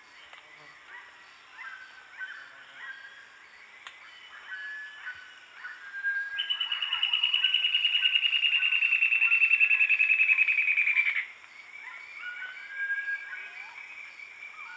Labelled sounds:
White-browed Antbird (Myrmoborus leucophrys)